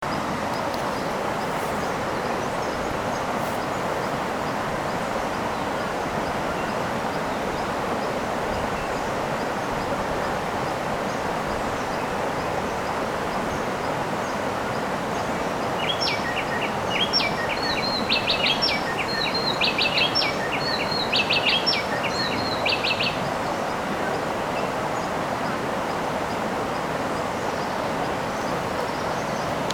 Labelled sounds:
Bay Wren (Cantorchilus nigricapillus)
- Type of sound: song
- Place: Quebrada Campeón, Fresno, Tolima, Colombia
- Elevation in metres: 1600
- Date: 2016-07-28 07:00